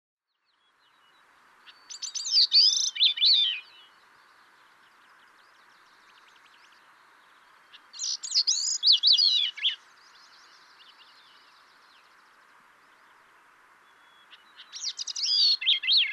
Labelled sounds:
Grey-cheeked Thrush (Catharus minimus)
- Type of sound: song
- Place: Teller road, Nome, Alaska, United States
- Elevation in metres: 10
- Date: 2016-06-01 07:30